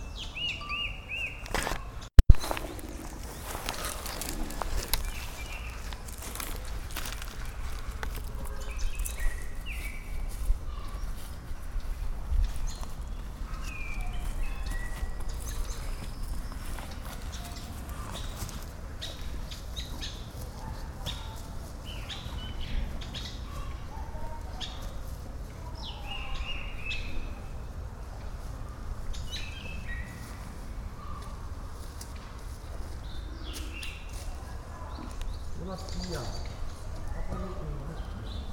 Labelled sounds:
Chinese Blackbird (Turdus mandarinus)
- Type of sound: song